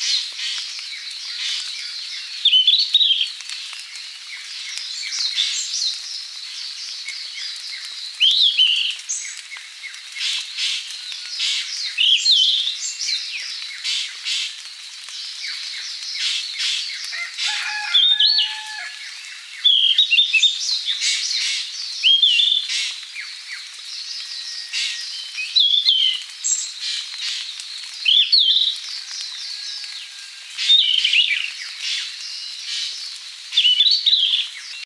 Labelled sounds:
Yellow-rumped Flycatcher (Ficedula zanthopygia)
- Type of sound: song